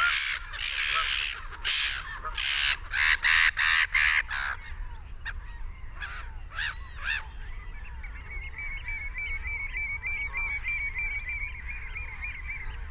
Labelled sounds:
Black-headed Gull (Chroicocephalus ridibundus)